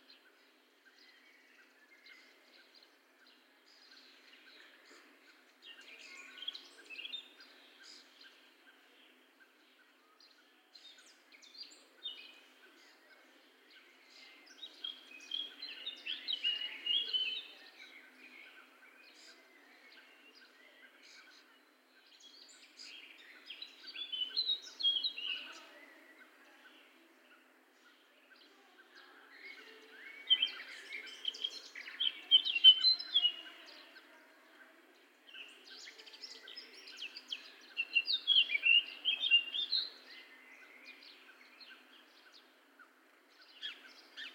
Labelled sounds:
Common Blackbird (Turdus merula)